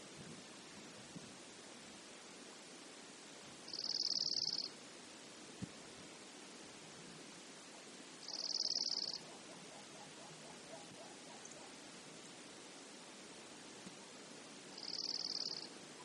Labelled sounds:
Dark-eyed Junco (Junco hyemalis)
- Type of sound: song